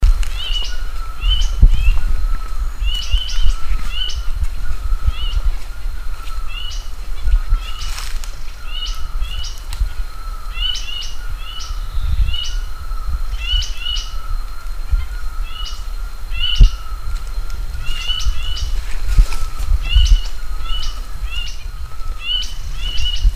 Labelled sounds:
Olive Bulbul (Iole viridescens)
- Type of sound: call
- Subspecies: viridescens
- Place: Taksinmaharat national park, Tambon Mae Tho, Amphoe Mueang Tak, Chang Wat Tak, Thailand
- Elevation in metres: 550
- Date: 2011-12-01 17:30